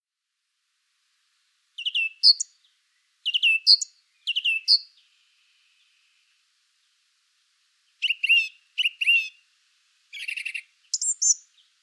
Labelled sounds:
Song Thrush (Turdus philomelos)
- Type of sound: song
- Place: Heide-Ruesdorf, Dithmarschen, Schleswig-Holstein, Germany
- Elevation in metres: 7
- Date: 2007-07-10
- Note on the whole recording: in my garden. Recording lasts 10 min